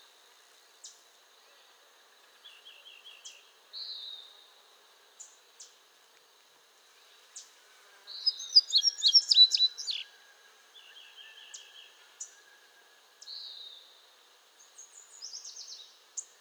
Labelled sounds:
Indigo Bunting (Passerina cyanea)
- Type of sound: song